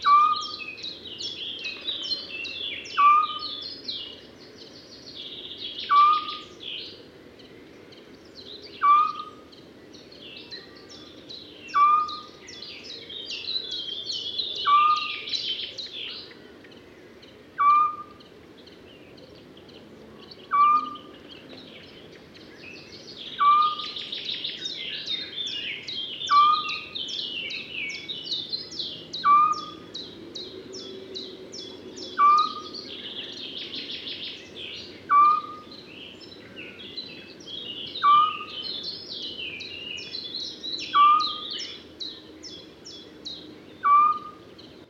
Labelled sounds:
Eurasian Scops Owl (Otus scops)
- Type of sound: song